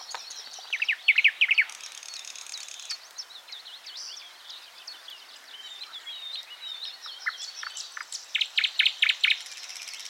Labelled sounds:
Thrush Nightingale (Luscinia luscinia)
- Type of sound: song
- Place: Uckermark (near Schwedt/Oder), Gryfino County, Brandenburg, Germany
- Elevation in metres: 0
- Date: 2016-05-26 13:00